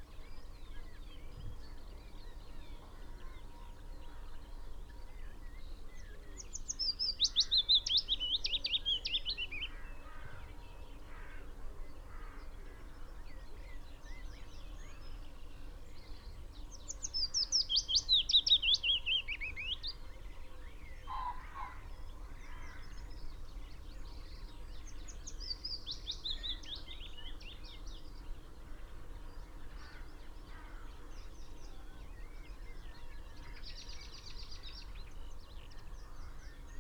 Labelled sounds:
Willow Warbler (Phylloscopus trochilus)
- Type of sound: song